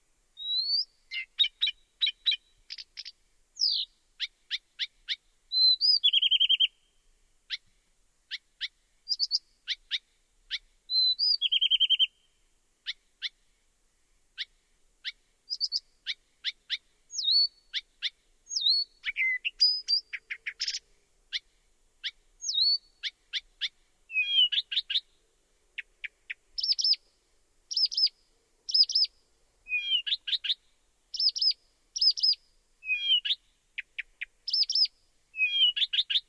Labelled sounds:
Blyth's Reed Warbler (Acrocephalus dumetorum)
- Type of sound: song